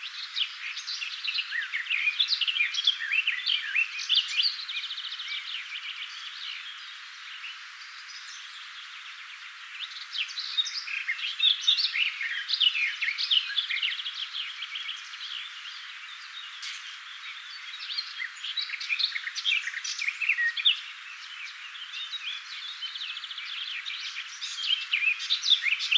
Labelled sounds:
Garden Warbler (Sylvia borin)
- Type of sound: song
- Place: Gmina Cisna (near Dołżyca), leski, Województwo podkarpackie, Poland
- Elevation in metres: 550
- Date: 2019-06-01 06:00
- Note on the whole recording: In a bush, in a zone of leafy trees, near a river. I hesitate between two species of warbler: Barred Warbler (Sylvia nisoria) and Garden Warbler (Sylvia borin). Thank you for your opinions. Bernard identification by Ireneusz Olksik and Ulf Elman